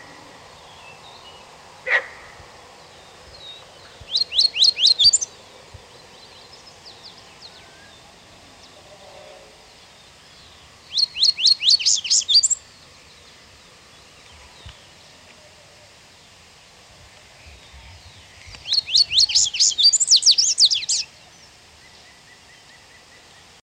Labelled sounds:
Yellow-bellied Seedeater (Sporophila nigricollis)
- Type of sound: song